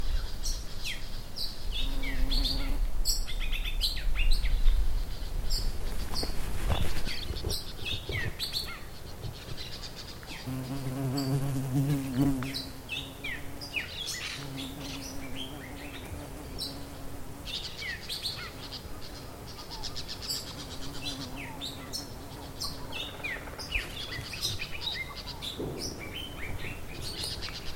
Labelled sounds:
Olivaceous Saltator (Saltator olivascens)
- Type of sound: song
- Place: Aparta Hotel el Oasis, Taganga, Santa Marta, Magdalena, Colombia
- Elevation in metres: 70
- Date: 2017-01-05 08:00
- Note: A pair (probably) was seen and heard at forest edge of dry forest. Recording distance was 5 meters